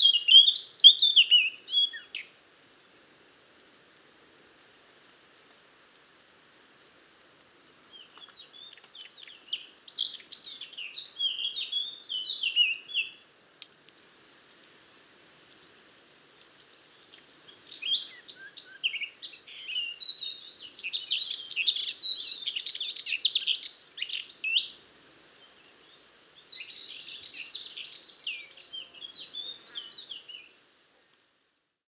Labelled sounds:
Eurasian Blackcap (Sylvia atricapilla)
- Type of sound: song